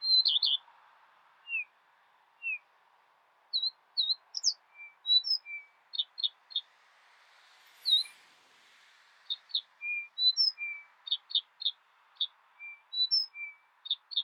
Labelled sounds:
Blyth's Reed Warbler (Acrocephalus dumetorum)
- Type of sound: song